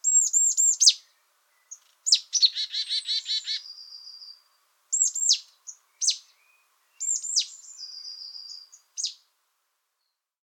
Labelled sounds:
Marsh Tit (Poecile palustris)
- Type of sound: song